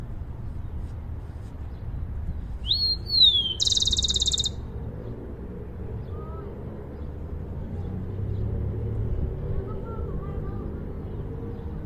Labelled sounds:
Rufous-collared Sparrow (Zonotrichia capensis)
- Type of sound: song
- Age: adult
- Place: Arequipa, Arequipa, Arequipa, Peru
- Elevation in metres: 2300
- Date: 2021-12-18 09:26